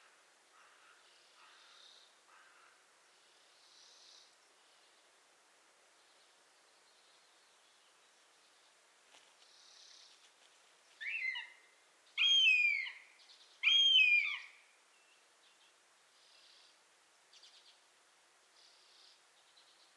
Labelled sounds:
Northern Goshawk (Accipiter gentilis)
- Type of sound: begging call